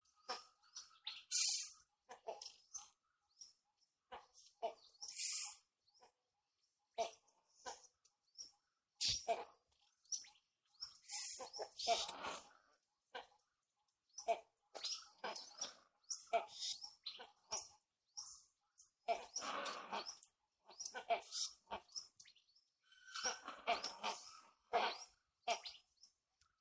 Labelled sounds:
Great Hornbill (Buceros bicornis)
- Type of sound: group song, song
- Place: Coimbatore, Tamil Nadu, India
- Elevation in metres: 1000
- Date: 2018-11-25 06:30